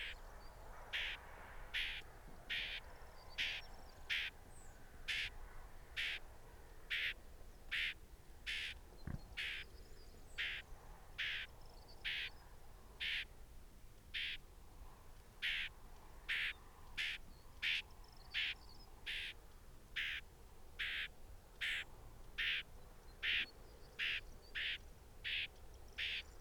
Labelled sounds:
Common Whitethroat (Curruca communis)
- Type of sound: call
- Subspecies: communis
- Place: Ryedale District (near West Lutton), North Yorkshire, England, United Kingdom
- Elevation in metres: 90
- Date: 2021-07-20 06:57